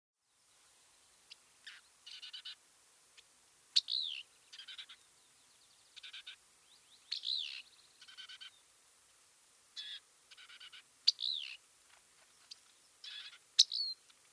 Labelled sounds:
Rock Wren (Salpinctes obsoletus)
- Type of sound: call
- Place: Otay Mountain, near Dulzura, San Diego County, California, United States
- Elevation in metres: 1000
- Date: 2022-04-21 08:14